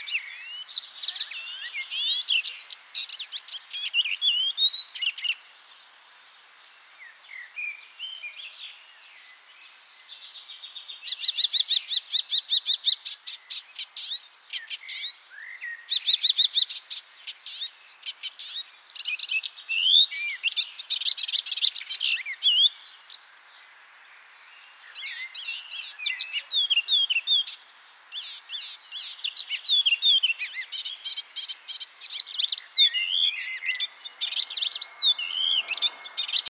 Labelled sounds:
Icterine Warbler (Hippolais icterina)
- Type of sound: song